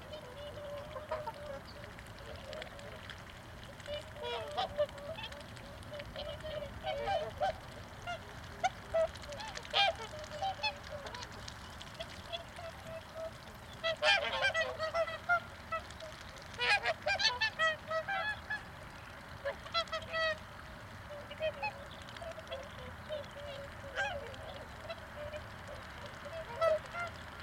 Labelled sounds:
Whooper Swan (Cygnus cygnus)